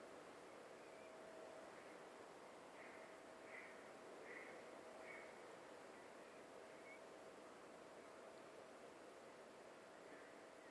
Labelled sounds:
Mallard (Anas platyrhynchos)
- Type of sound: call